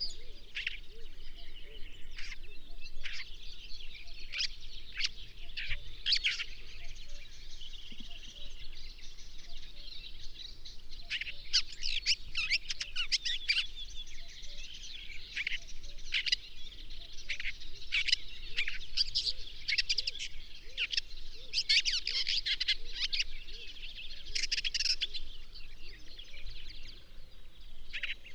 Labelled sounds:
Woodchat Shrike (Lanius senator)
- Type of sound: song